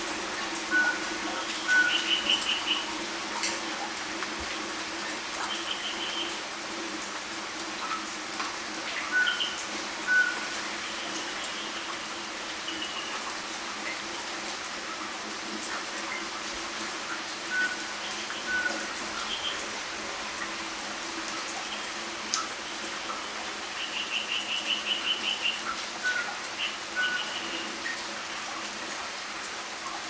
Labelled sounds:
Mountain Scops Owl (Otus spilocephalus)
- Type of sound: call, song
- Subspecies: luciae
- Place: Mount Kinabalu, Liwagu Restaurant, Sabah, Borneo, Malaysia
- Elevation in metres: 1600
- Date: 2018-03-01 06:00